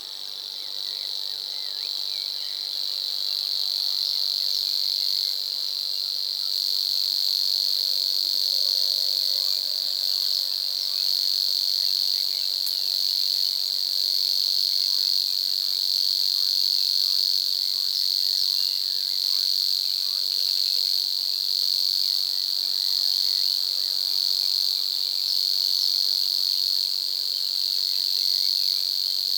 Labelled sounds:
Savi's Warbler (Locustella luscinioides)